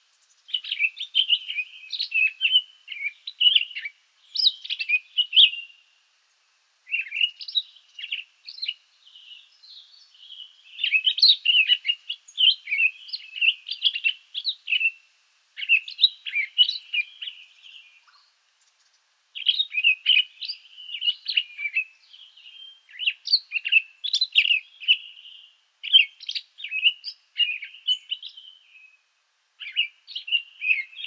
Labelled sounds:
Townsend's Solitaire (Myadestes townsendi)